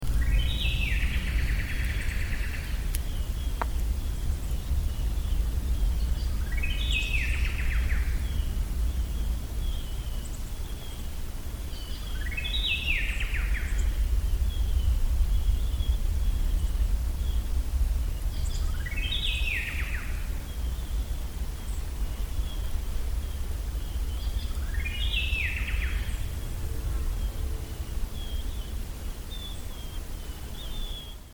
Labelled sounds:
Abyssinian Catbird (Sylvia galinieri)
- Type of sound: song
- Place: Menagesha National Forest, Ethiopia
- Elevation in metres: 2600
- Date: 2010-12-18 9:30